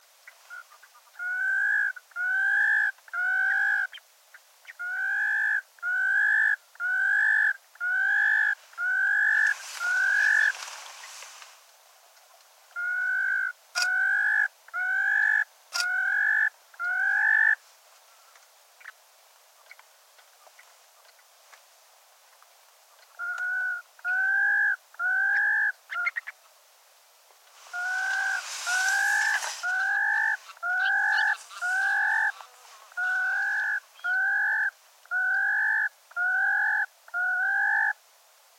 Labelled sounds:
Purple Sandpiper (Calidris maritima)
- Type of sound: call
- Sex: female, male
- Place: Longyearbyen, Svalbard, Norway
- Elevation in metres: 20
- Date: 2017-05-30 06:00
- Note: Two birds displaying with winglifting etc. Some interference with camera sounds